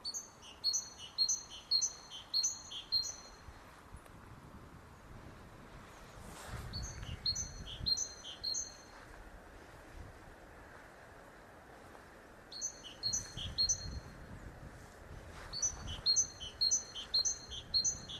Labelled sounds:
Great Tit (Parus major)
- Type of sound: song